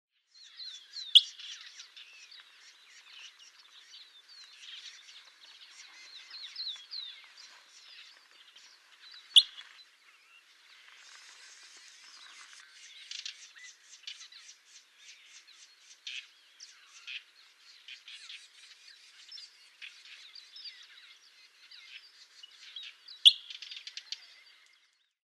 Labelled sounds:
Great Shrike-Tyrant (Agriornis lividus)
- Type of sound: call
- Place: Laguna Sofia, Puerto Natales, XII Región, Chile
- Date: 2018-12-13 08:30